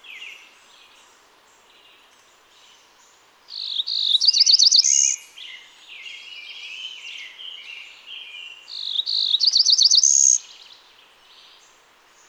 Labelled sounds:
Cerulean Warbler (Setophaga cerulea)
- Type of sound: song